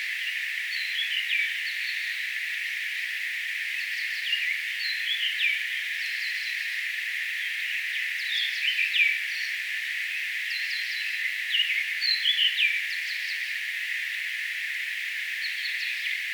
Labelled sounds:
Abyssinian Thrush (Turdus abyssinicus)
- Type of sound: song
- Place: Kirinyaga County, Kenya
- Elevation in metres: 2100
- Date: 2022-04-16 05:30